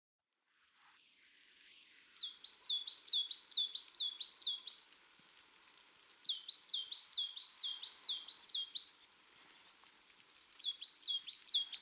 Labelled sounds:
Coal Tit (Periparus ater)
- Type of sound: song
- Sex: male
- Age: adult
- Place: Rotlia Stange, County of Hedmark, Norway
- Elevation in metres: 150
- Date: 2020-03-05 13:42